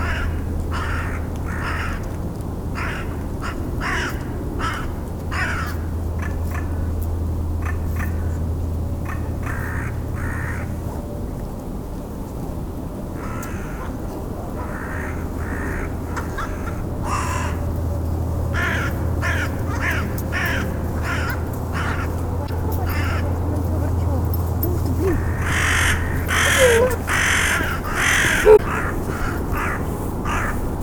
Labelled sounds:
Hooded Crow (Corvus cornix)